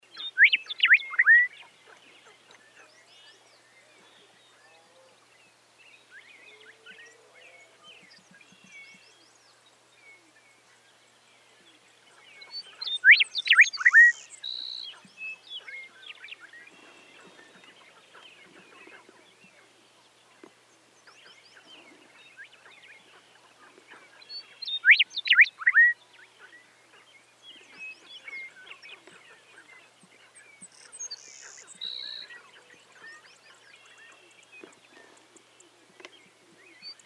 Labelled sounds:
Western Meadowlark (Sturnella neglecta)
- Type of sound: song
- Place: Old Post No. 43 (near Fir Mountain), Division No. 3, Saskatchewan, Canada
- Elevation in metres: 850
- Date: 2014-06-08 06:03